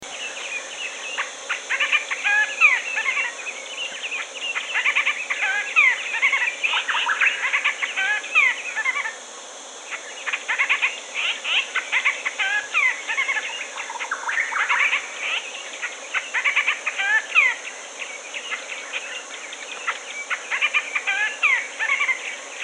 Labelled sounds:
Grey-olive Greenbul (Phyllastrephus cerviniventris)
- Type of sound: song
- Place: Mokwazi Forest, nr Chibaka, Nkhata Bay, Northern Region, Malawi
- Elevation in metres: 600
- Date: 2015-12-03 07:02
- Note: Originally identified as Terrestrial Brownbul and I am not totally convinced about the identication as Grey-olive Greenbul